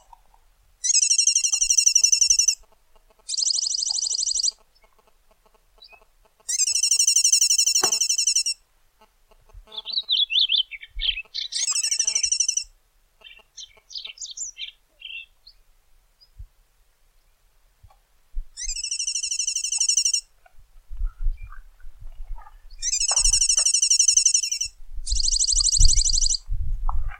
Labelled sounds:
Tinkling Cisticola (Cisticola rufilatus)
- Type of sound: call